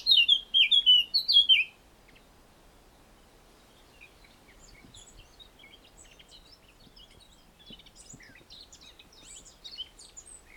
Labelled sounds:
Eurasian Blackcap (Sylvia atricapilla)
- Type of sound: song